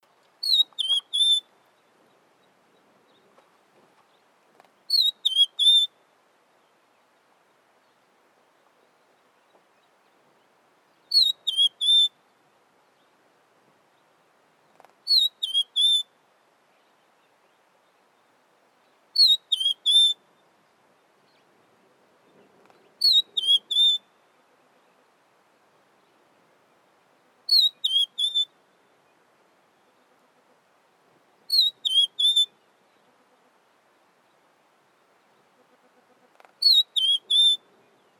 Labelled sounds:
Rufous-naped Lark (Mirafra africana)
- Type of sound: song
- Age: adult
- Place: Makana Local Municipality, Western District, Eastern Cape, South Africa
- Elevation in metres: 500
- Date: 2020-02-11 10:30
- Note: Bird seen singing from the top of a bush in mid summer in the morning